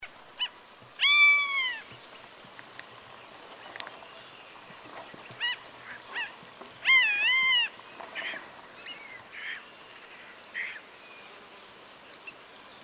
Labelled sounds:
Long-crested Eagle (Lophaetus occipitalis)
- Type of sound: display flight
- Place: Xumeni Forest, Kwazulu-Natal, South Africa
- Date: 2014-10-30 09:00
- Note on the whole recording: Two birds soaring and calling